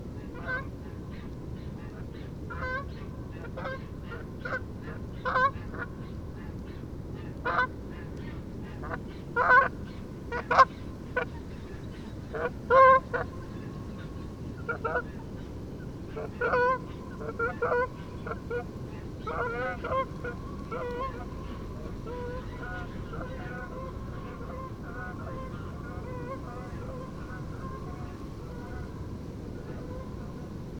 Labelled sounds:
Canada Goose (Branta canadensis)
- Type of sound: call
- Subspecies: canadensis
- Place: Biesbosch, Netherlands
- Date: 2016-02-11